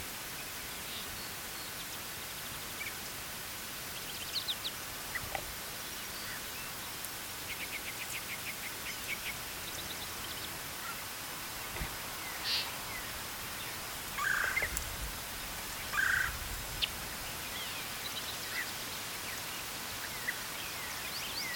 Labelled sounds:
Yellow-breasted Chat (Icteria virens)
- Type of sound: song
- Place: New Jersey (near Franklin Township), Somerset County, New Jersey, United States
- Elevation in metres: 30
- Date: 2020-06-12 08:00
- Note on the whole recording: In trees on edge of grassland